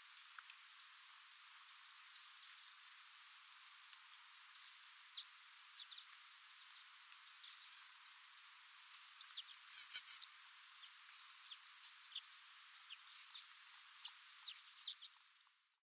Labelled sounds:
Long-tailed Tit (Aegithalos caudatus)
- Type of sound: call